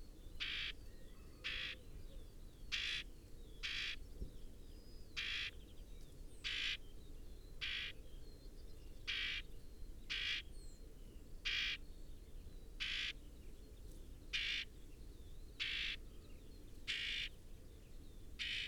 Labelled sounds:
Common Whitethroat (Curruca communis)
- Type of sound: call